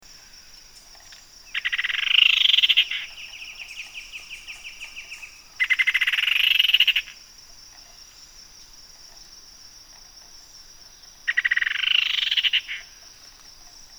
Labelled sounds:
Rusty-winged Antwren (Herpsilochmus frater)
- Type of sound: song
- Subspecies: frater
- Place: Mirador de Lumbaqui, Sucumbios, Ecuador
- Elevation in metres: 840
- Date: 2011-07-25 10:40